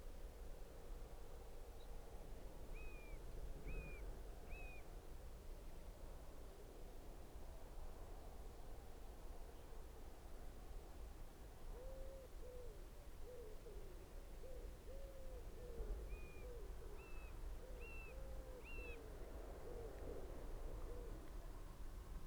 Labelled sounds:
Common Buzzard (Buteo buteo)
- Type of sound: call, flight call
- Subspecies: buteo
- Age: juvenile
- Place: Ryedale District (near West Lutton), North Yorkshire, England, United Kingdom
- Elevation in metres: 90
- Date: 2021-09-04 07:23